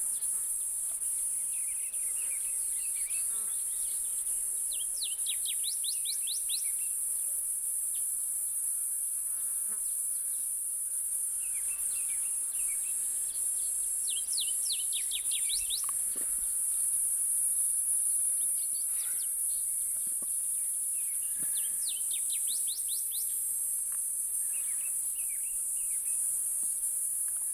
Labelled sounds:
Golden-breasted Bunting (Emberiza flaviventris)
- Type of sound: call